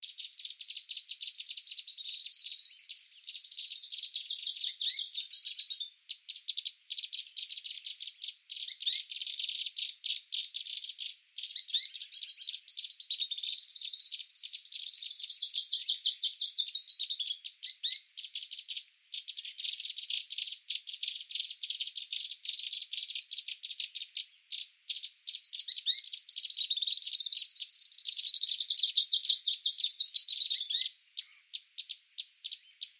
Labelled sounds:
Pale-legged Warbler (Myiothlypis signata)
- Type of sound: call, song
- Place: Santuario Historico Machu Picchu, Urubamba, Cuzco, Peru
- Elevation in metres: 2300
- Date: 2015-05-18 08:30